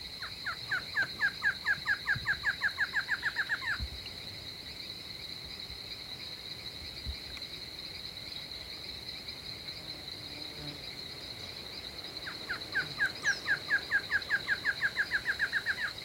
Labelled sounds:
Barred Antshrike (Thamnophilus doliatus)
- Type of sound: song
- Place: Kourou, Arrondissement de Cayenne, French Guiana
- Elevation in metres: 10
- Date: 2022-11-13